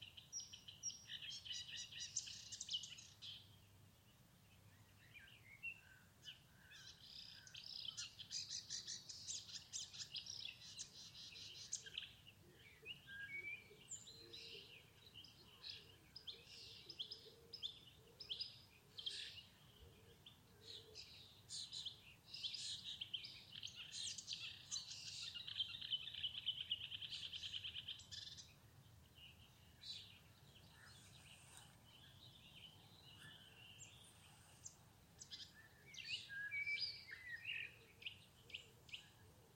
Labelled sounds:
Marsh Warbler (Acrocephalus palustris)
- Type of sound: song